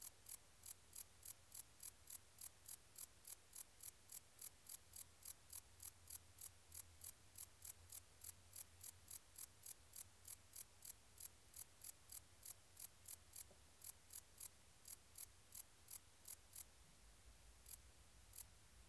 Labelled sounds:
Bog Bush-cricket (Metrioptera brachyptera)
- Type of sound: calling song